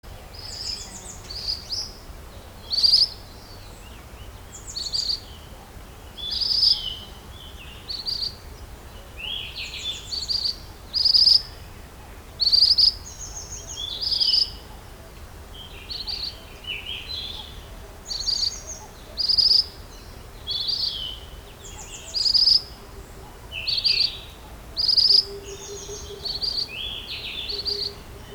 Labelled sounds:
Ashy Minivet (Pericrocotus divaricatus)
- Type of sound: flight call
- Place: Gornyy Khutor, Chernigovskiy rayon, Primorskiy kray, Russian Federation
- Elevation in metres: 180
- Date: 2015-05-20 10:30